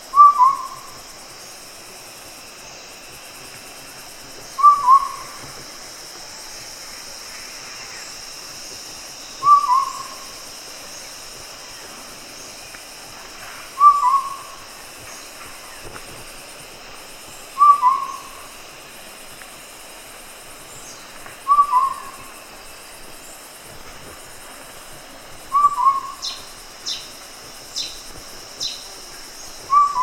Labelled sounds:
Sunda Scimitar Babbler (Pomatorhinus bornensis)
- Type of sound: song